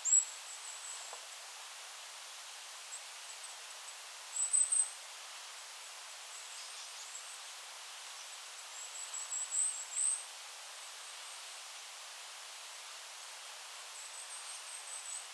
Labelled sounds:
Goldcrest (Regulus regulus)